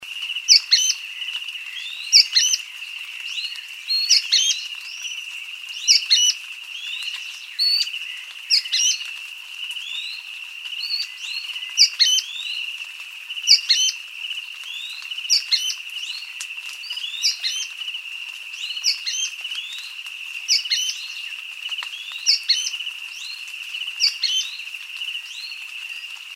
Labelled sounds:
Sooty-fronted Spinetail (Synallaxis frontalis)
- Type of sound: song
- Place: Barbalha, Chapado do Araripe, south of Ceará State., Brazil
- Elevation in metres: 920
- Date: 2006-01-10 08:30